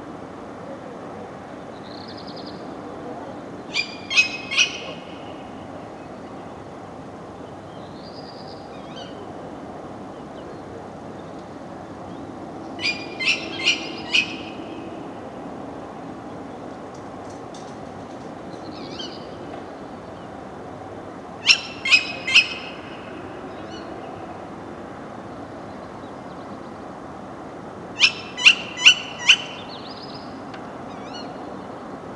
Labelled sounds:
Tawny Owl (Strix aluco)
- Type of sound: call